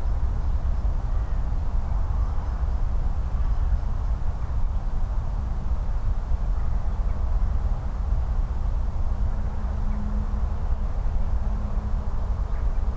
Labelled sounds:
Common Chiffchaff (Phylloscopus collybita)
- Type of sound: call